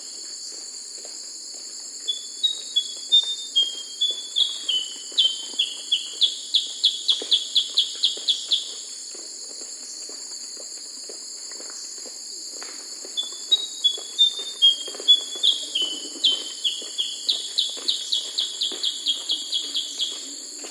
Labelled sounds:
Black-headed Bulbul (Brachypodius melanocephalos)
- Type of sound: song
- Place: Linggi, Simeulue, Indonesia
- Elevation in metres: 50
- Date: 2019-07-09 16:00